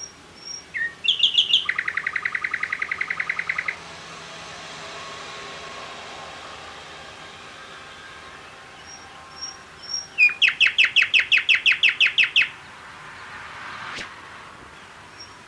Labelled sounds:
Thrush Nightingale (Luscinia luscinia)
- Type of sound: song